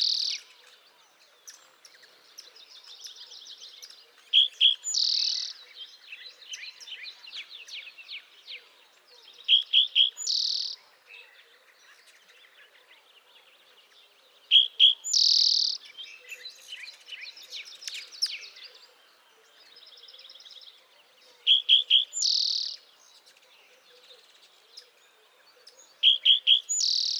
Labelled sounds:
Spotted Towhee (Pipilo maculatus)
- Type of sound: song